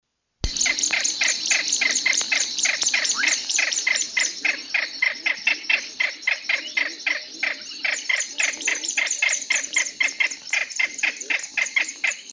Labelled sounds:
African Crake (Crecopsis egregia)
- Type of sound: call
- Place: South Luangwa National Park Home, Zambia
- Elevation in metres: 510
- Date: 2006-01-28 05:30